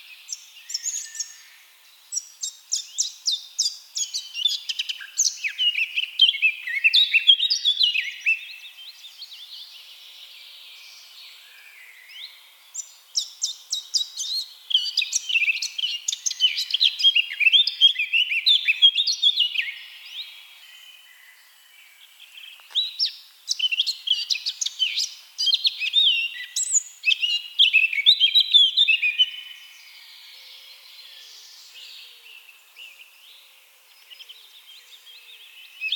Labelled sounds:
Eurasian Blackcap (Sylvia atricapilla)